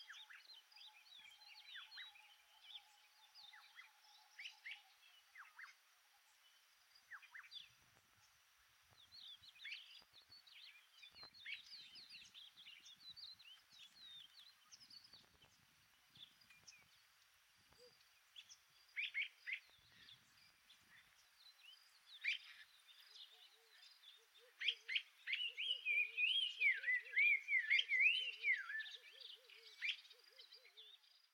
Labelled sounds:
Black-crowned Tchagra (Tchagra senegalus)
- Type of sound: song